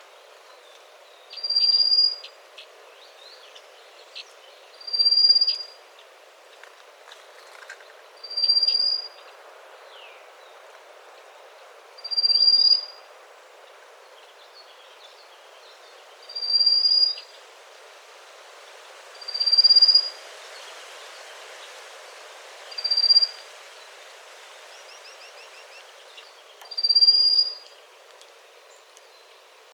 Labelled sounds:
Rufous-faced Warbler (Abroscopus albogularis)
- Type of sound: song